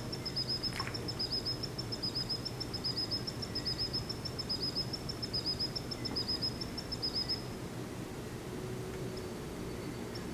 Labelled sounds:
Common Sandpiper (Actitis hypoleucos)
- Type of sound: call